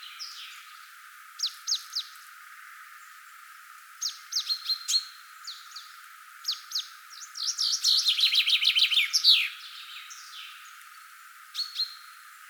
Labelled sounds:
Common Chaffinch (Fringilla coelebs)
- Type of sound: song